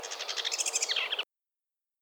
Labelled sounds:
House Wren (Troglodytes aedon)
- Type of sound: song
- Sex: female
- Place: Prairieville (near Delton), Barry County, Michigan, United States
- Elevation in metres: 300
- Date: 2012-05-15 6:45
- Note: Clipped and cleaned example of female house wren song. Background noise filtered out. Female was clearly visible and identified using unique leg band colors by recordist sitting quietly 15m away. This particular song was given after 2 min of female house wren playback. Female sang multiple songs to playback. Male was also nearby and singing softly. Recorded on the day of the female's 3rd egg. Female was at least 1 year old. Weather was sunny and in the mid to upper 40s. Song type: "wave-like chatter song"